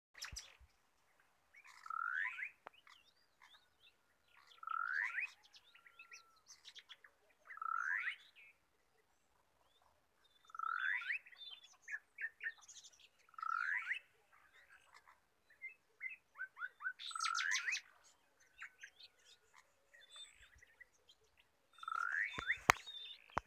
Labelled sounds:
Slate-colored Boubou (Laniarius funebris)
- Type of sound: duet
- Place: kwakilusu, oloitoktok, Kenya
- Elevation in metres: 1400
- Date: 2018-01-12 08:45